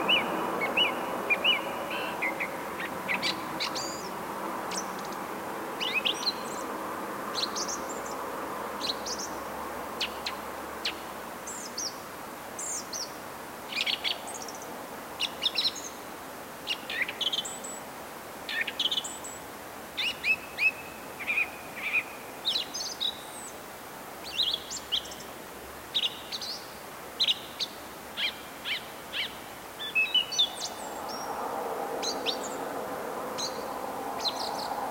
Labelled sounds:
Song Thrush (Turdus philomelos)